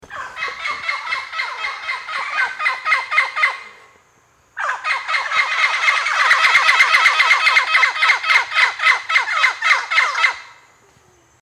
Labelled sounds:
Red-browed Amazon (Amazona rhodocorytha)
- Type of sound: alarm call
- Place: Fazenda Cupido e Refúgio, Linhares, Linhares, Espírito Santo, Brazil
- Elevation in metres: 20
- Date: 2020-11-29 07:00